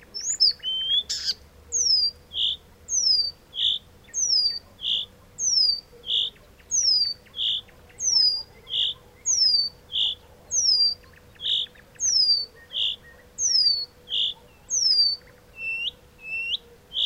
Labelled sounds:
Blyth's Reed Warbler (Acrocephalus dumetorum)
- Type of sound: song